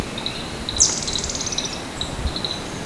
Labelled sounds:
Cinnamon Flycatcher (Pyrrhomyias cinnamomeus)
- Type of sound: song
- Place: Trocha Mono, Reserva Abra Patricia-Alto Nieva, Amazonas, Peru
- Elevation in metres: 2300
- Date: 2022-11-14 17:00